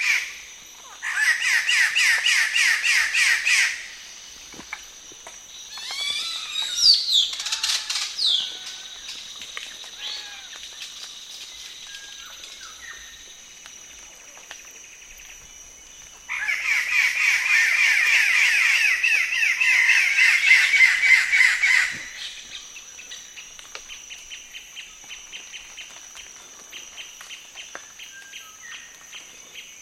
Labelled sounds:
Standardwing (Semioptera wallacii)